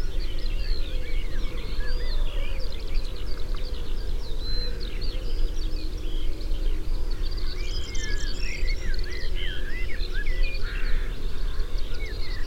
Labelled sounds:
Common Quail (Coturnix coturnix)
- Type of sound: call